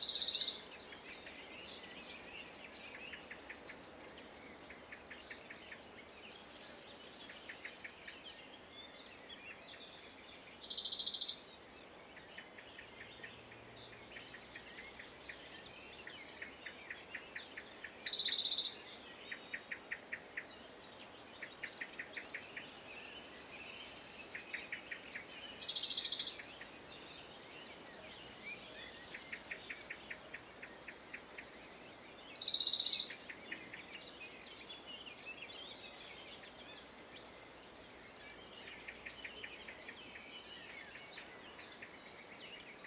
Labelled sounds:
Western Bonelli's Warbler (Phylloscopus bonelli)
- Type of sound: song